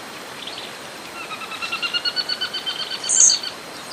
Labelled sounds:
Black-bellied Antwren (Formicivora melanogaster)
- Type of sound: song
- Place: Sítio Pau Preto, Potengi-CE, Ceará, Brazil
- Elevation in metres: 550
- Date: 2019-01-04 12:42